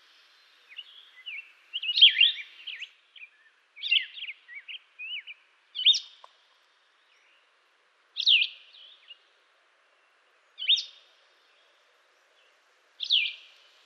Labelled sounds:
Plumbeous Vireo (Vireo plumbeus)
- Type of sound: song